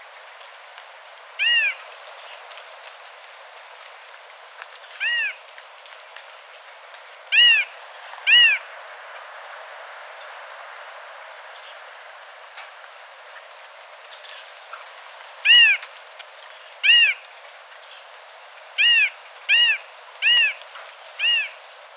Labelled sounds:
White-breasted Nuthatch (Sitta carolinensis)
- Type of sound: call